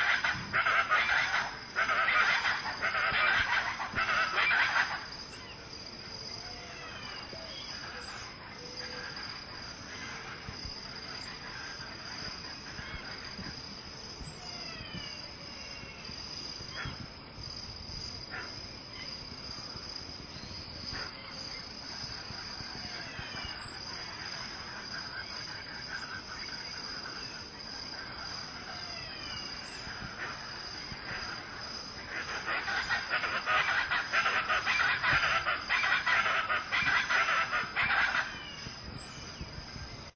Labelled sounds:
Chaco Chachalaca (Ortalis canicollis)
- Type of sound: call